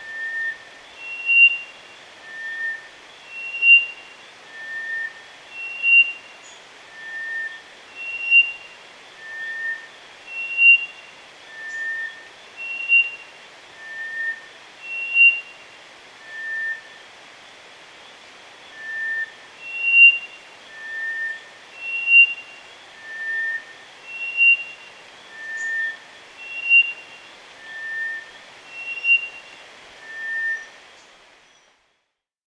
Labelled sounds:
Chestnut-breasted Wren (Cyphorhinus thoracicus)
- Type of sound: song